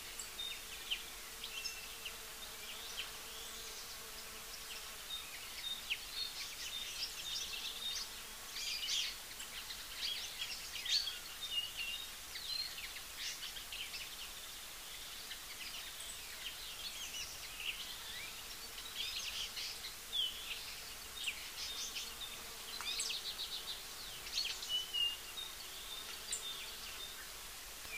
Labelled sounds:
Common Linnet (Linaria cannabina)